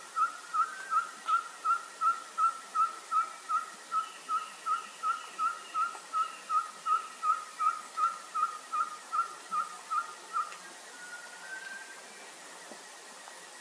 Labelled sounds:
Andean Pygmy Owl (Glaucidium jardinii)
- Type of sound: song